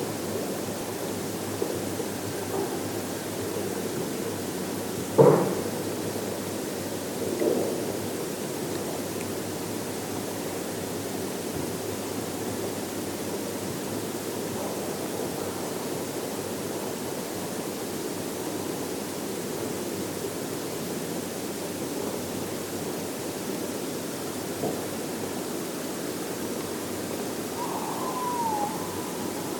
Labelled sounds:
Tawny Owl (Strix aluco)
- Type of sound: song